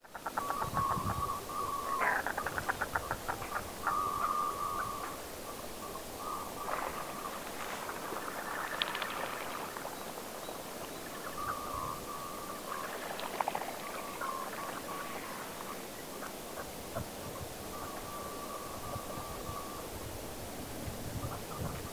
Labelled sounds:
Common Merganser (Mergus merganser)
- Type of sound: call
- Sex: female, male
- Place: Linlo, Kirkkonummi, Uusimaa, Finland
- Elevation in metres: 0
- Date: 2020-02-14 11:30